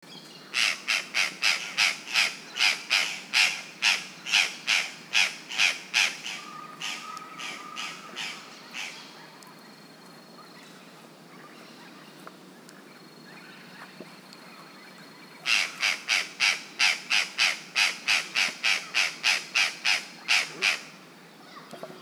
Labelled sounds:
Purplish Jay (Cyanocorax cyanomelas)
- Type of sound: song
- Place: Aquidauana, Aquidauana, Mato Grosso do Sul, Brazil
- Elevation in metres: 160
- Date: 2021-04-26 06:30